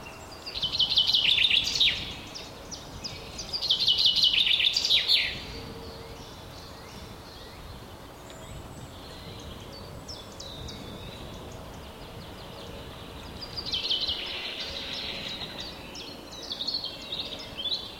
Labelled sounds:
Common Chaffinch (Fringilla coelebs)
- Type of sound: song